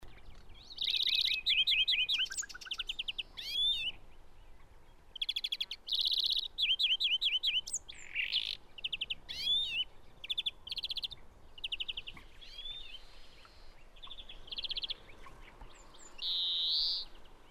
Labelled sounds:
European Greenfinch (Chloris chloris)
- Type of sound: call, song
- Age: adult
- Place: Segrià (near Alcarràs), Lleida, Catalunya, Spain
- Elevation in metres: 140
- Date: 2023-05-19 16:00